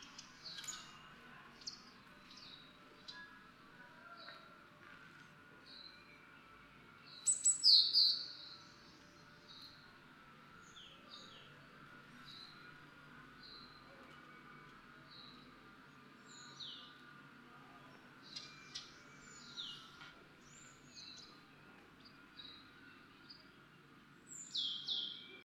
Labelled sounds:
Green-backed Tit (Parus monticolus)
- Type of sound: call